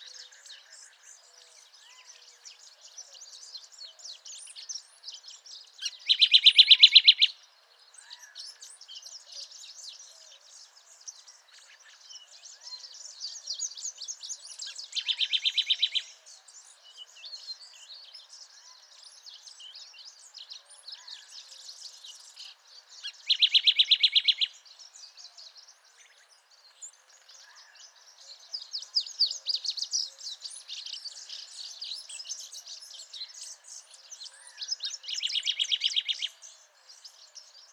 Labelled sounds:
Canyon Towhee (Melozone fusca)
- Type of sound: song